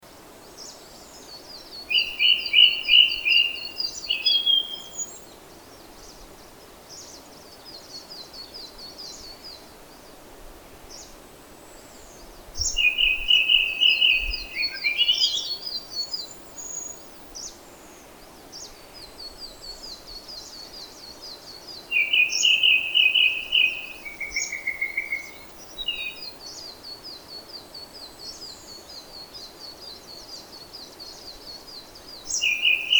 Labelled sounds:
Song Thrush (Turdus philomelos)
- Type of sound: song
- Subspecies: philomelos
- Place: Tian-Shan, Ile Alatau, Kazakhstan
- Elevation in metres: 2060
- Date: 2018-06-07 10:21